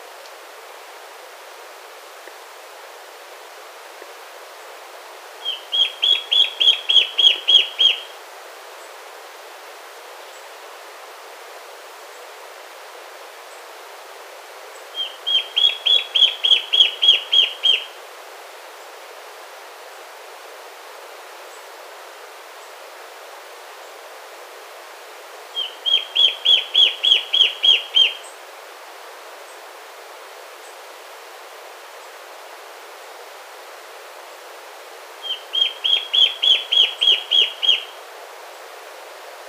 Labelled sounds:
Slender Antbird (Rhopornis ardesiacus)
- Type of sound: song